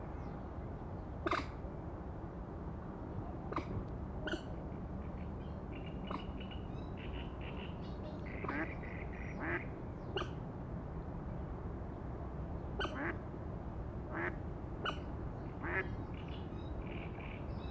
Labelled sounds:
Common Moorhen (Gallinula chloropus)
- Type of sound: call
- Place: Mykolaiv, Mykolaivs'kyi district, Lviv Oblast, Ukraine
- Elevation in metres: 280
- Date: 2023-06-13 16:30